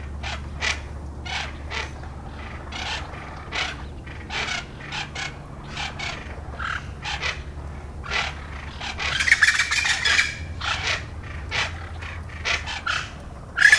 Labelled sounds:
Plain Chachalaca (Ortalis vetula)
- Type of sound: call